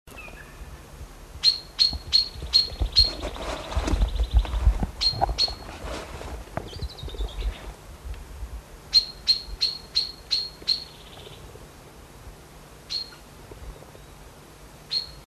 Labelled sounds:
White-winged Robin (Peneothello sigillata)
- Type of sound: call
- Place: Lake Habbema trek, Snow Mountains, Papua, Indonesia
- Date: 2002-06-18 09:00